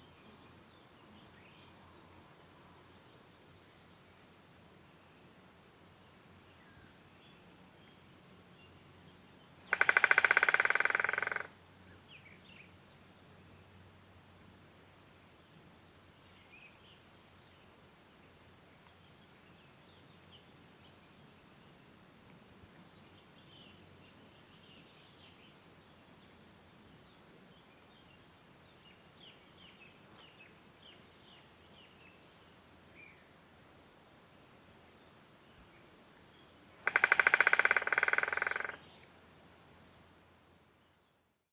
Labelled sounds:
White-backed Woodpecker (Dendrocopos leucotos)
- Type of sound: drumming